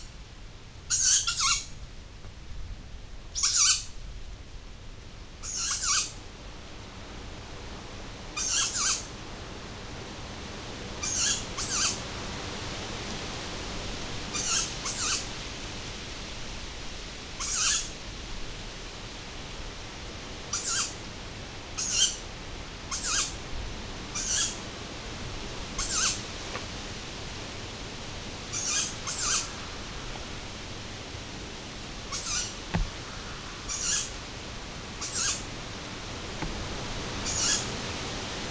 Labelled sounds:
Tawny Owl (Strix aluco)
- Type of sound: begging call
- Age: juvenile
- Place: Ryedale District (near Helperthorpe), North Yorkshire, England, United Kingdom
- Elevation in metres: 80
- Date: 2012-07-13 22:15
- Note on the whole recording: Two fledgling tawny owls